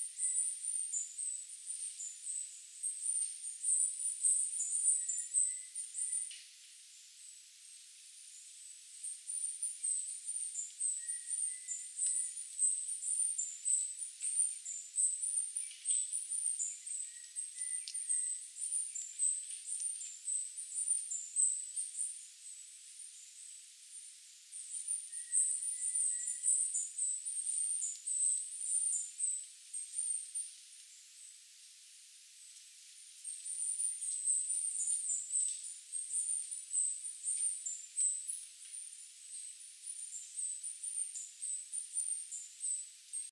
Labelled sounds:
Emerald-chinned Hummingbird (Abeillia abeillei)
- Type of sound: song
- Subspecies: abeillei
- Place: Trailhead to El Triunfo above Finca Prusia, Chiapas, Mexico
- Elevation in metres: 1500
- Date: 2015-03-22 13:56
- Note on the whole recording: Individual No 2 recorded